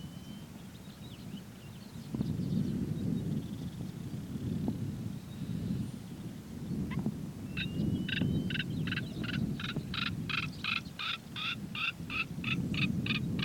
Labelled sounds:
Northern Black Korhaan (Afrotis afraoides)
- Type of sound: call